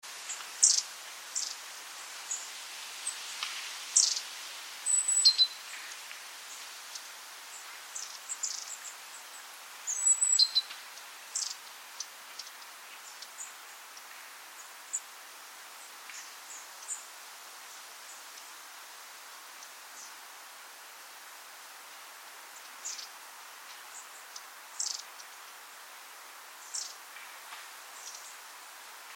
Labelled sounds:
Long-tailed Tit (Aegithalos caudatus)
- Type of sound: call
- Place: Coe Fen, Cambridge, Cambridgeshire, England, United Kingdom
- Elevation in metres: 10
- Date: 2012-12-09 11:38